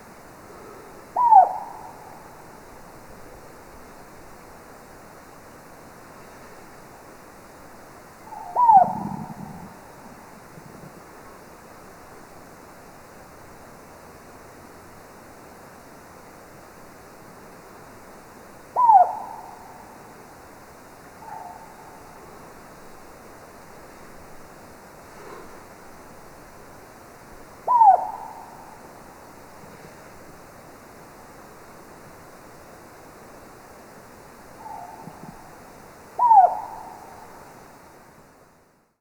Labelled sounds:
Collared Scops Owl (Otus lettia)
- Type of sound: song